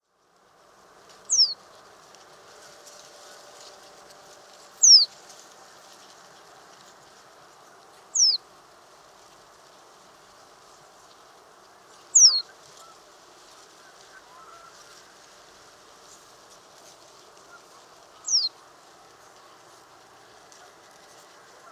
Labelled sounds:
Common Reed Bunting (Emberiza schoeniclus)
- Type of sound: call
- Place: Lövstaslätten, Danmark, Uppland, Sweden
- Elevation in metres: 10
- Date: 2020-09-13 06:16
- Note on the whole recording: Recorded: General observations: Fields of cultivated land. Bird calling from grasses growing next to newly harrowed field Other distinguishable species: Sound classification and rendering: Svensson et al, 2009, Collins Bird Guide, Second Edition, HarperCollinsPublishers. Recording equipment: Dodotronic Hi-sound Stereo AOL Parabolic Microphone, Olympus LS-P4 Recorder